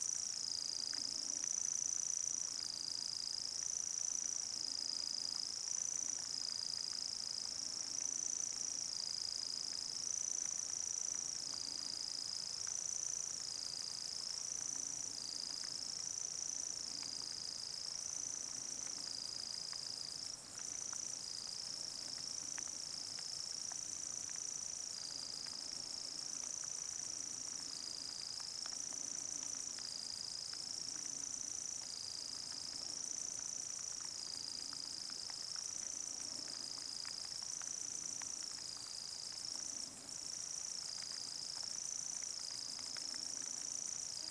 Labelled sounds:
Common Grasshopper Warbler (Locustella naevia)
- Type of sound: song